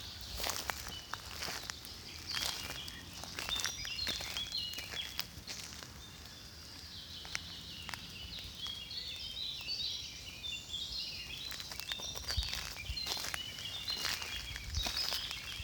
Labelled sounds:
Eurasian Blackcap (Sylvia atricapilla)